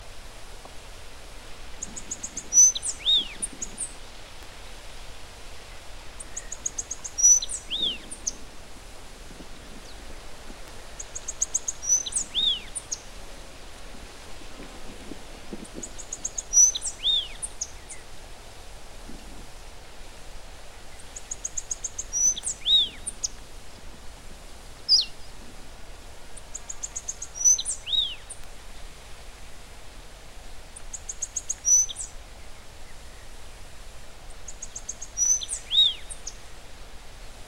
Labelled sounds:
Bananaquit (Coereba flaveola)
- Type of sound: song
- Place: Gran Sabana northern side, Bolivar, Venezuela
- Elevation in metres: 1100
- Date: 2002-07-29 09:30
- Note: ID certainty 100%. (Archiv. tape 155 side B track 21 seq. A)